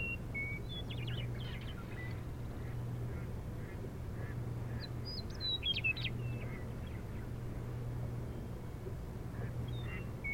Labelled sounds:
Western Meadowlark (Sturnella neglecta)